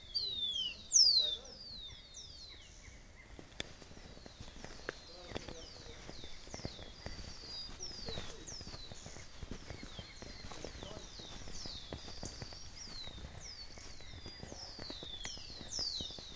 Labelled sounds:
Barred Forest Falcon (Micrastur ruficollis)
- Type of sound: dawn song